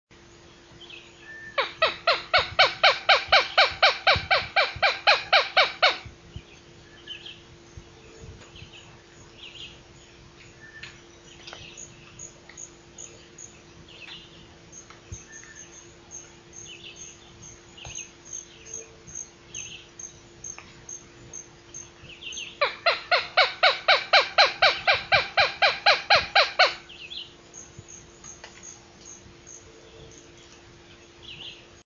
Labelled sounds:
Bicolored Hawk (Accipiter bicolor)
- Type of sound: song
- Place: Francy Nunes Private Reserve - General Sampaio - state of Ceará, Brazil
- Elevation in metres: 180
- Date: 2007-04-28 07:00
- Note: Caatinga Vegetation